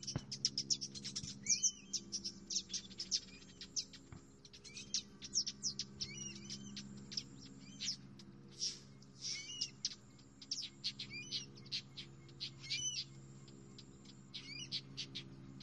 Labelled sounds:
Black-headed Weaver (Ploceus melanocephalus)